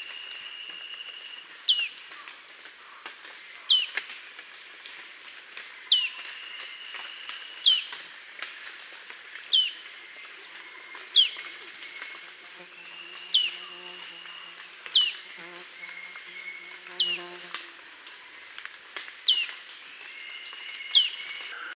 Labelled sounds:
Zimmer's Flatbill (Tolmomyias assimilis)
- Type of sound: song